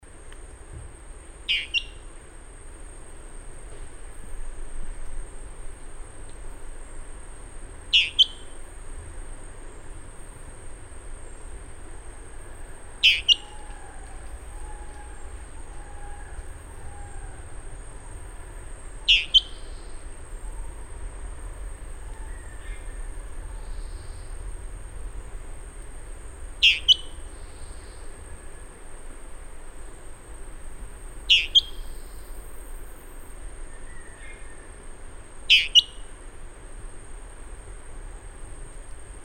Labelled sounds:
Dwarf Tyrant-Manakin (Tyranneutes stolzmanni)
- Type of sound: song
- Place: Mato Grosso; Rio Cristalino, Brazil
- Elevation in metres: 280
- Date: 2003-11-27 11:30
- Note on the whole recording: seasonally flooded forest on bank of river